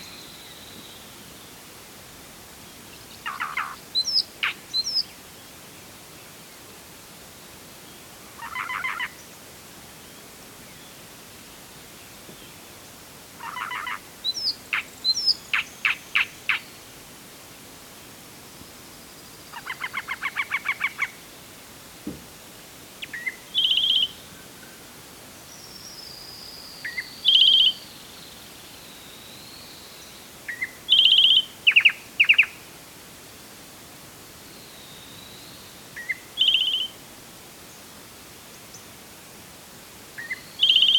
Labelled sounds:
Patagonian Mockingbird (Mimus patagonicus)
- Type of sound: song